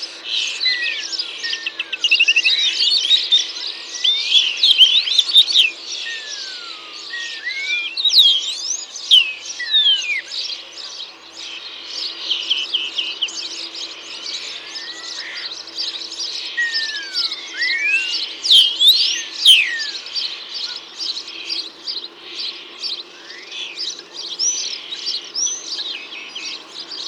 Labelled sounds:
Spotless Starling (Sturnus unicolor)